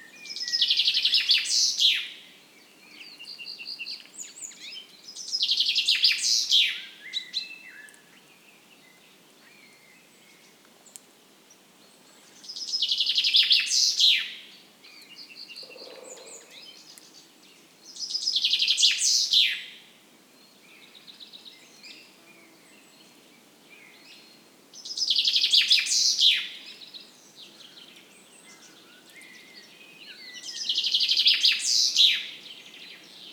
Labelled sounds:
Common Chaffinch (Fringilla coelebs)
- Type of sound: song